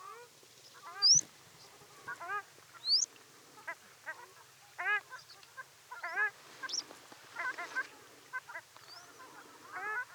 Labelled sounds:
Horned Lark (Eremophila alpestris)
- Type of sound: alarm call, rising call
- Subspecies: brandti
- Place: Tudevtei, Zavkhan, Mongolia
- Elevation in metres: 1700
- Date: 2022-09-06 19:00